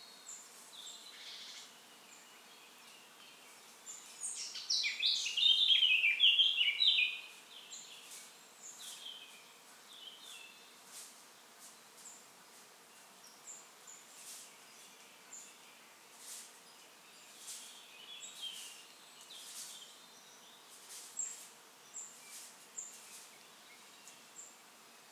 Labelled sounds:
Eurasian Blackcap (Sylvia atricapilla)
- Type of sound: song